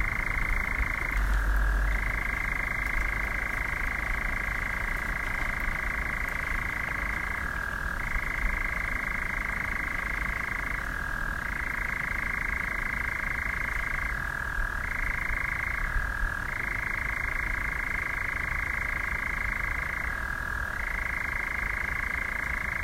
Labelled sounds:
European Nightjar (Caprimulgus europaeus)
- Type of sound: song